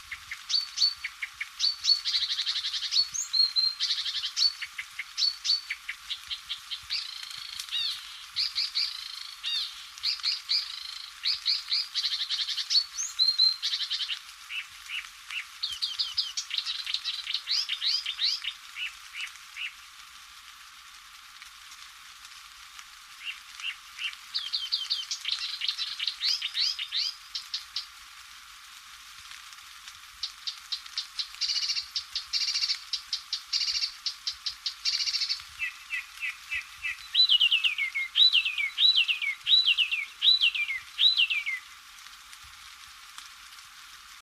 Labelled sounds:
Blyth's Reed Warbler (Acrocephalus dumetorum)
- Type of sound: song